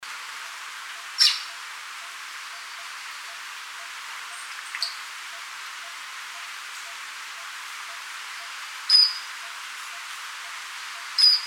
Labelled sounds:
Coleto (Sarcops calvus)
- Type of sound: call
- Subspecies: melanonotus
- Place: New Bataan, Compostela Valley, Davao Region, Philippines
- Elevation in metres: 1100
- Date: 2020-02-11 14:03